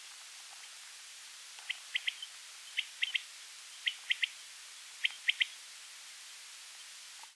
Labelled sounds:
Common Quail (Coturnix coturnix)
- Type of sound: song
- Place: Rougon, Alpes-de-Haute-Provence, Provence-Alpes-Côte d'Azur, France
- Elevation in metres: 1200
- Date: 2019-07-10 23:00
- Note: high pass filter used, noise reduction